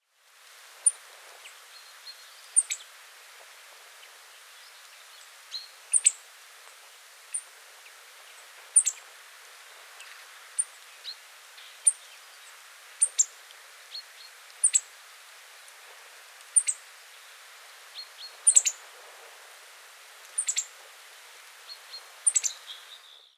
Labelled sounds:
Rock Bunting (Emberiza cia)
- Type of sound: call
- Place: Serranía de Ronda (near Parauta), Málaga, Andalucía, Spain
- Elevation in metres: 1200
- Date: 2016-03-24 09:00